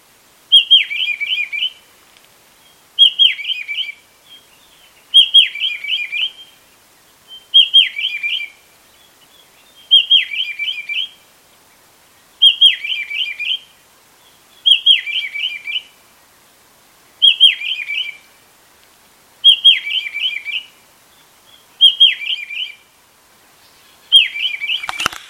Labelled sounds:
White-browed Scrub Robin (Cercotrichas leucophrys)
- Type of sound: song
- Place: Graaff-Reinet, Western District, Eastern Cape, South Africa
- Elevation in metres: 800
- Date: 2017-10-15 08:00